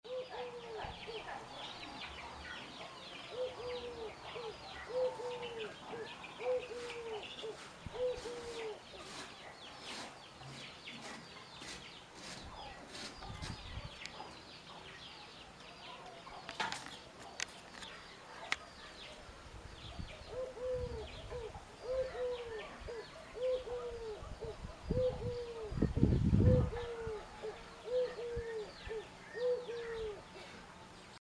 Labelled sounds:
Eurasian Collared Dove (Streptopelia decaocto)
- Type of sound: song
- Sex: male
- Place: Toky, Pidvolochys'kyi district, Ternopil's'ka oblast, Ukraine
- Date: 2015-08-24
- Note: Bird sings while sitting on an electric pole